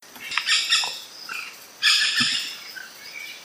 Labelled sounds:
Santarem Parakeet (Pyrrhura amazonum)
- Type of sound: song
- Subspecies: snethlageae
- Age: adult
- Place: Sinop, Cascalheiras - Mato Grosso, Brazil
- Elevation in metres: 340
- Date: 2022-09-18 18:02
- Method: in the hand